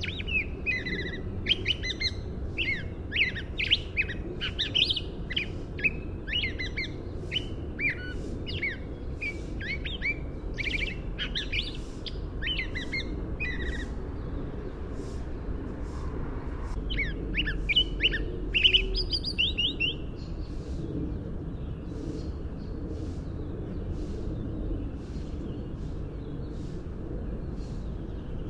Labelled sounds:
Curve-billed Thrasher (Toxostoma curvirostre)